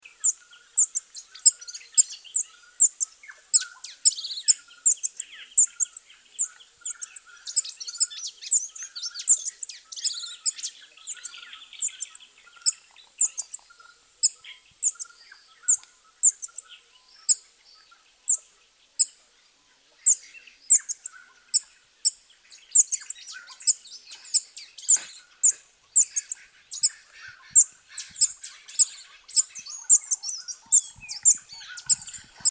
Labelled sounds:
African Dusky Flycatcher (Muscicapa adusta)
- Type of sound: call
- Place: Yabello-Konso Road, Oromia, Ethiopia
- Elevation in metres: 1900
- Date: 2015-12-22